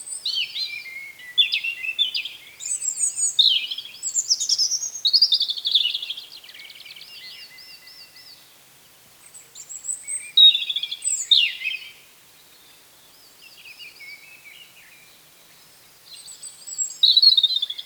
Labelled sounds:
European Robin (Erithacus rubecula)
- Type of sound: song
- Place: Saint-Pierre, Jura, Bourgogne-Franche-Comté, France
- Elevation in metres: 900
- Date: 2020-04-25 06:30